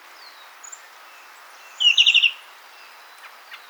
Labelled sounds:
Golden-faced Tyrannulet (Zimmerius chrysops)
- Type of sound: song
- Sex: male
- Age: adult, uncertain
- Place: Recinto del Pensamiento, Manizales, Colombia
- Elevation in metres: 2200
- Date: 2022-07-05 06:26